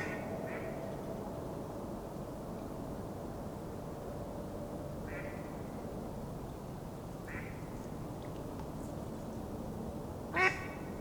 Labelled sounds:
Mallard (Anas platyrhynchos)
- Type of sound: call